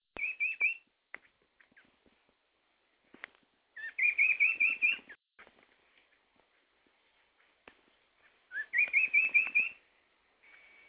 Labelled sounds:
Black-breasted Parrotbill (Paradoxornis flavirostris)
- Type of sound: song
- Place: Dibru Saikhowa National Park, Assam, India
- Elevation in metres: 120
- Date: 2007-12-23 13:30